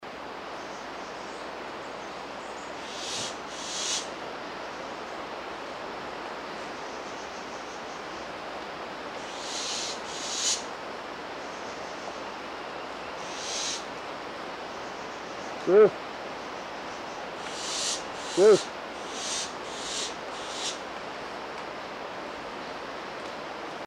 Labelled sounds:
Rufous-naped Bellbird (Aleadryas rufinucha)
- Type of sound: scold
- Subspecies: niveifrons
- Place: "Ambua Lodge" area, Southern Highlands Province, Papua New Guinea
- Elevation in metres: 2080
- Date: 1999-08-05
- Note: Reference: 1999: 1:13:48-1:14:12